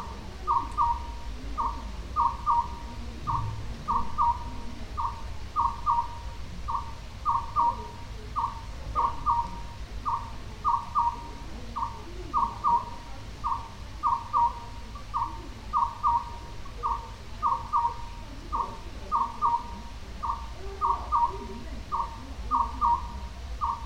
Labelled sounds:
Oriental Scops Owl (Otus sunia)
- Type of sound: song